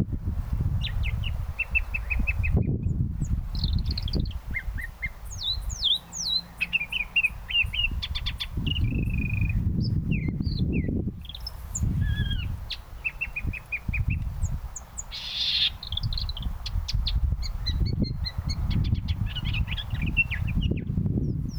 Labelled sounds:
Chestnut-vented Warbler (Curruca subcoerulea)
- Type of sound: song